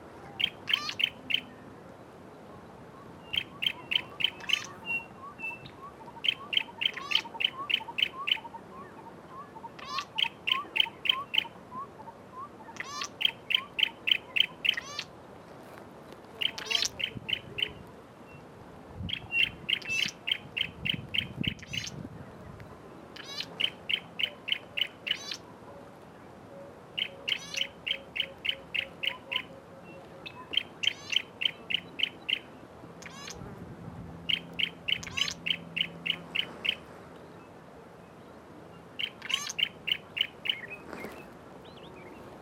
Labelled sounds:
Bar-throated Apalis (Apalis thoracica)
- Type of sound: call